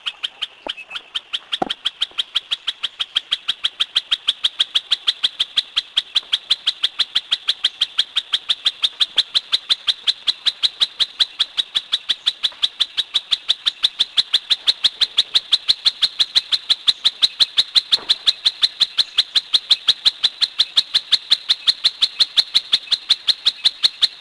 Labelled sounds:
Merida Tapaculo (Scytalopus meridanus)
- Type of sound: song
- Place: Azulita road - Carbonera forest, Venezuela
- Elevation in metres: 1600